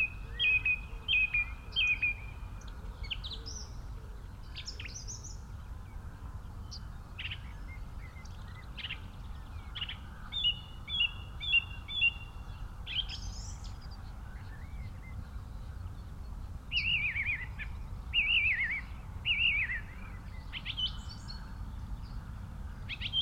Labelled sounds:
Song Thrush (Turdus philomelos)
- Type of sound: song